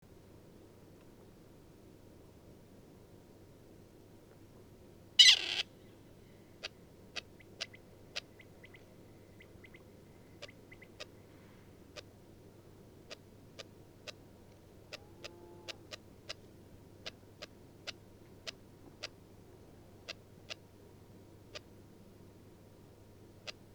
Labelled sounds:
Grey Partridge (Perdix perdix)
- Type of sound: flight call, song
- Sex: male
- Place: Brumstorp, Värsås Västra Götalands län, Sweden
- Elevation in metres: 120
- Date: 2021-06-06 23:30